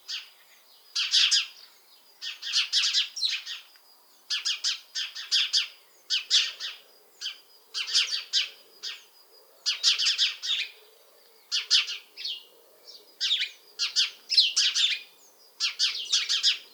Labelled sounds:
House Sparrow (Passer domesticus)
- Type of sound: song